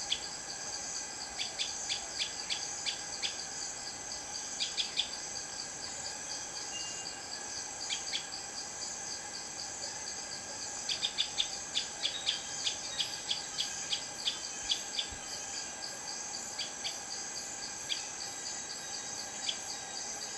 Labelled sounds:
Common Tailorbird (Orthotomus sutorius)
- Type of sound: alarm call